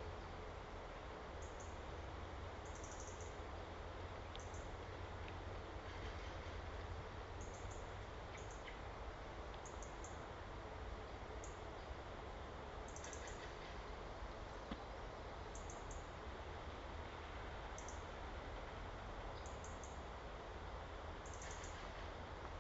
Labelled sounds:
European Robin (Erithacus rubecula)
- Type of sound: call